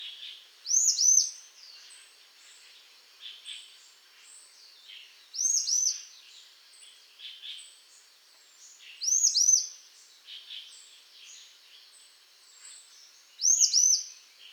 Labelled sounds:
Grey-chinned Minivet (Pericrocotus solaris)
- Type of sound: call
- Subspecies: griseogularis
- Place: Pak Sha O, Sai Kung District, New Territories, Hong Kong, China
- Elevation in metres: 70
- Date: 2021-11-20 09:00
- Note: Evergreen broadleaf secondary forest. Normalised, 12dB HP 1500Hz